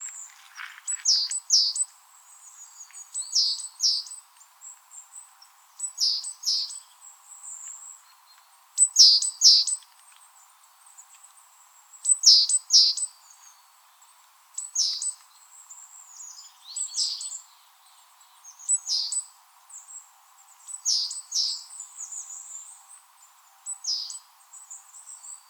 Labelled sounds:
Great Tit (Parus major)
- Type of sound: song
- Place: Augsburg, Siebentischwald, (FeWe), Germany
- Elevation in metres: 500
- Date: 2014-01-22 10:00
- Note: in mixed forest - background calls of Crested Tit (first one at 0:06), Willow Tit (0:16"). High pitched calls, all along, are also from Crested Tits